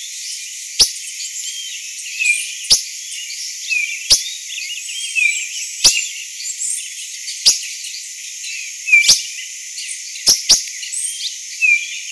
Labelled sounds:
Silver-beaked Tanager (Ramphocelus carbo)
- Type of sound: call